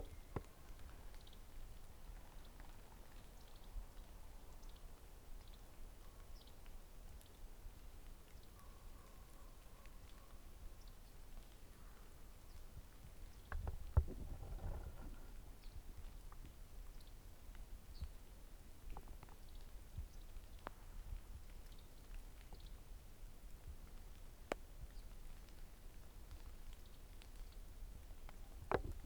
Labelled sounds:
Yellowhammer (Emberiza citrinella)
- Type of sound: call, flight call
- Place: Uppsala, Uppsala län, Sweden
- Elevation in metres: 50
- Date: 2019-12-15 10:46
- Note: Sixteen individuals. The perhaps more common type of call at 0:18. A northern raven in the background